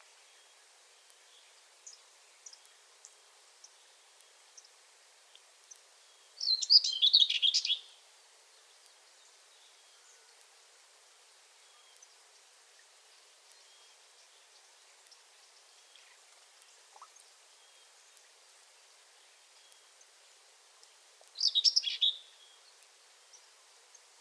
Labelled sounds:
Common Whitethroat (Curruca communis)
- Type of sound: song